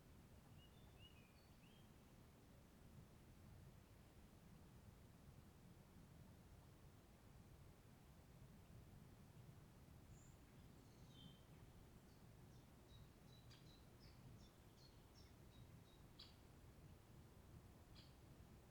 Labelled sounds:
Common Chiffchaff (Phylloscopus collybita)